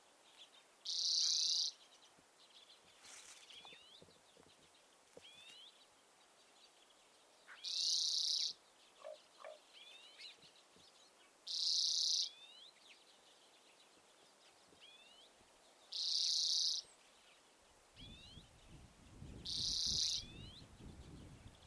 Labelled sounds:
Arctic Redpoll (Acanthis hornemanni)